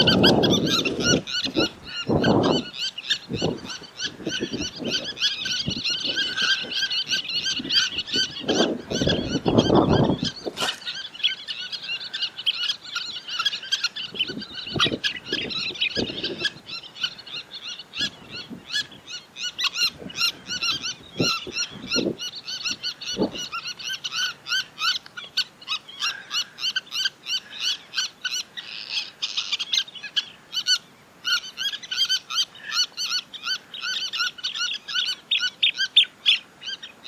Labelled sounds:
Yellow-billed Tern (Sternula superciliaris)